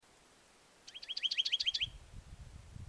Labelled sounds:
Juniper Titmouse (Baeolophus ridgwayi)
- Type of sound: call
- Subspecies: zaleptus
- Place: Fremont National Forest (near Bly), Klamath, Oregon, United States
- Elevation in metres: 1400
- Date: 2013-03-29 10:30
- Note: Single bird foraging nearby in Western Juniper, in juniper/low sage/rabbitbrush/grass habitat; a second bird could be heard giving similar repeating calls, but too far distant to be recorded